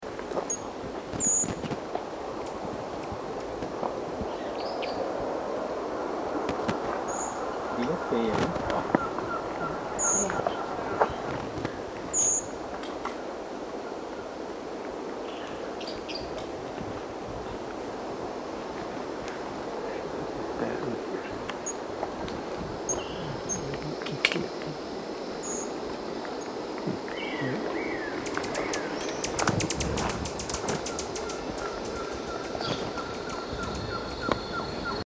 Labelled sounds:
Fiery-tailed Awlbill (Avocettula recurvirostris)
- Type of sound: call, flight call
- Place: Parque Nacional da Amazônia, Brazil
- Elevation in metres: 90
- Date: 2019-08-30 07:30